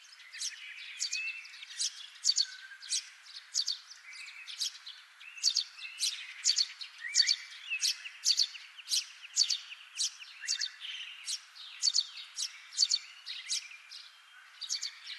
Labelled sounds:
Eurasian Tree Sparrow (Passer montanus)